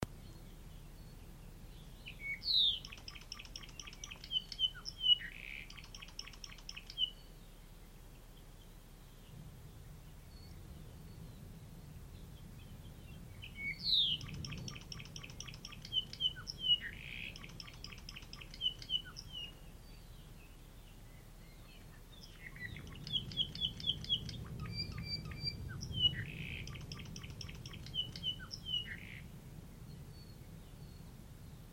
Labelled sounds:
Apapane (Himatione sanguinea)
- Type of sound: song
- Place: Alaka'i Swamp trail, Kaua'i, Hawaii, United States
- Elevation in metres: 1100
- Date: 2015-01-09 17:00